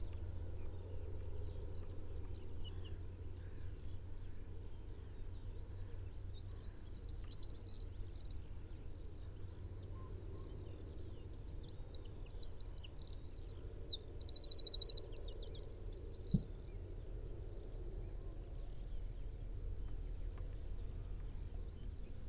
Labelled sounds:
Corn Bunting (Emberiza calandra)
- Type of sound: song
- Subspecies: calandra
- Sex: male
- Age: adult
- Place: Ryedale District (near West Lutton), North Yorkshire, England, United Kingdom
- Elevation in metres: 90
- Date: 2022-04-11 07:57